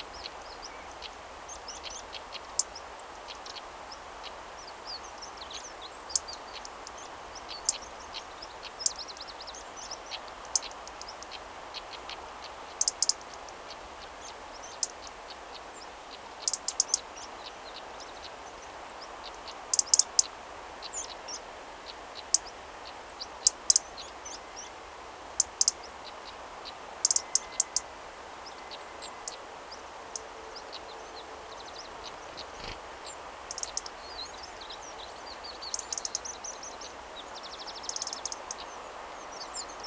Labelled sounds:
European Stonechat (Saxicola rubicola)
- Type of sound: call